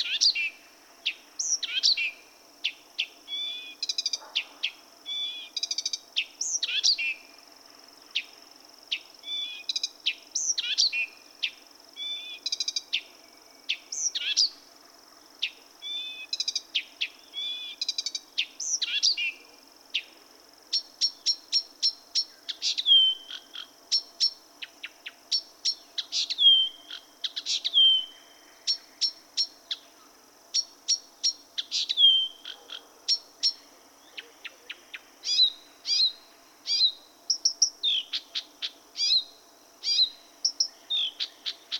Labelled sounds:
Blyth's Reed Warbler (Acrocephalus dumetorum)